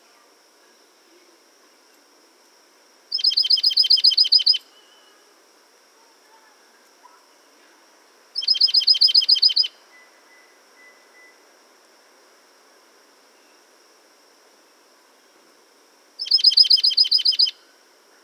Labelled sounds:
Dark-eyed Junco (Junco hyemalis)
- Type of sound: song